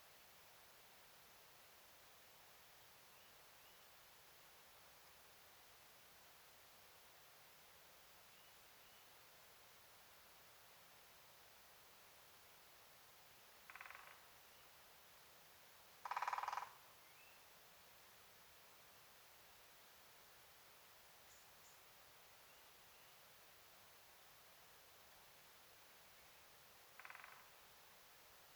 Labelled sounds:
Great Spotted Woodpecker (Dendrocopos major)